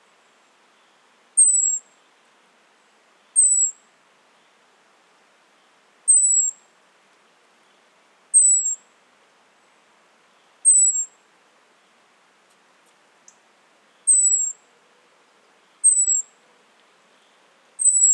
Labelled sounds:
European Robin (Erithacus rubecula)
- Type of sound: alarm call